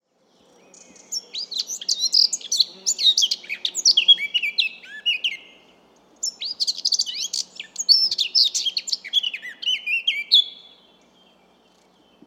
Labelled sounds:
Eurasian Blackcap (Sylvia atricapilla)
- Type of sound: song
- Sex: male
- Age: adult
- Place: Enseada de Espiñeiro, Arousa, Pontevedra, Galicia, Spain
- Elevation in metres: 0
- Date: 2023-07-25 10:00
- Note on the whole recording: Probably the same bird than XC858843